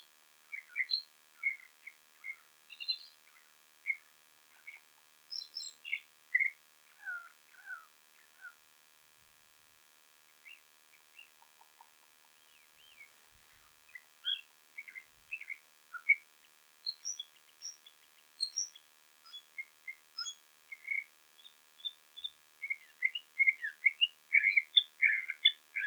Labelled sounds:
California Thrasher (Toxostoma redivivum)
- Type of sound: song